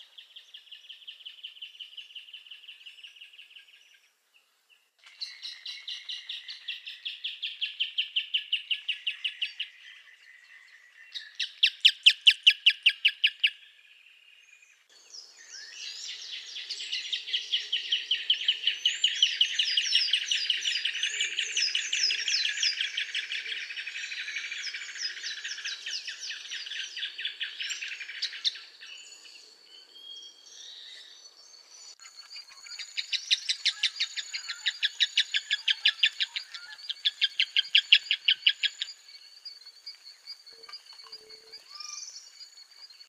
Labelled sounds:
Grey-crested Cacholote (Pseudoseisura unirufa)